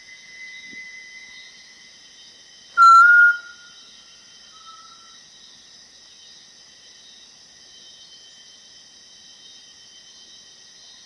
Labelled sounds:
Thicket Tinamou (Crypturellus cinnamomeus)
- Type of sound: song
- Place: San Marcos, Honduras
- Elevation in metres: 950
- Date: 2014-04-08 18:00